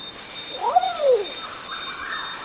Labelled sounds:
Long-tailed Potoo (Nyctibius aethereus)
- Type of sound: reclamo de celo y contacto de pareja
- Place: Jejui-mi (Reserva Natural Bosque Mbaracayú), Paraguay
- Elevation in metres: 180
- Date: 1995-09-01 22:30